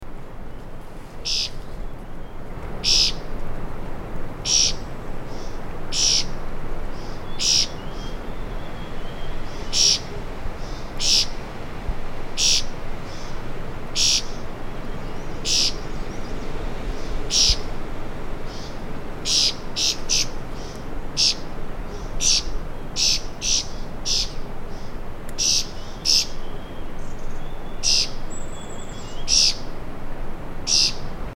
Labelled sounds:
Bhutan Laughingthrush (Trochalopteron imbricatum)
- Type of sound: call
- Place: Eaglenest Wildlife Sanctuary, Arunachal Pradesh, India
- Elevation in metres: 2200
- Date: 2012-04-21 14:00